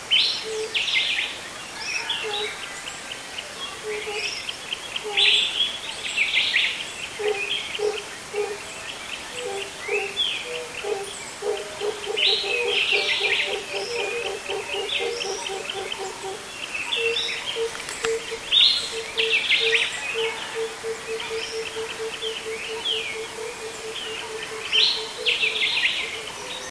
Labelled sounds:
Tambourine Dove (Turtur tympanistria)
- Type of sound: call